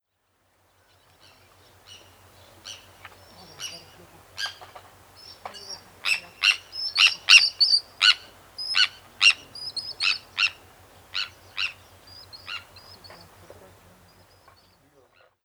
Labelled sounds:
Sandwich Tern (Thalasseus sandvicensis)
- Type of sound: flight call
- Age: adult, juvenile
- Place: Spithami / Spithamn, Lääne-Nigula Parish, Lääne maakond, Estonia
- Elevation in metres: 0
- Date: 2020-08-21 07:00
- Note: HPF. No noise reduction